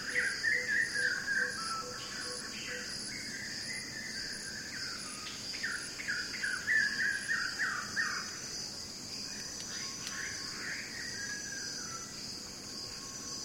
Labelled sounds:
Grey-headed Bristlebill (Bleda canicapillus)
- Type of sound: song